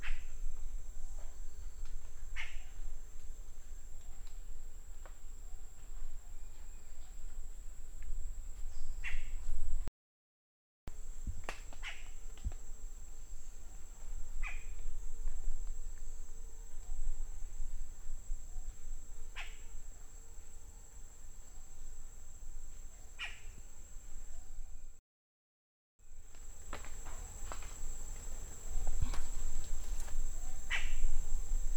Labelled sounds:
Black-tipped Cotinga (Carpodectes hopkei)
- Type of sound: call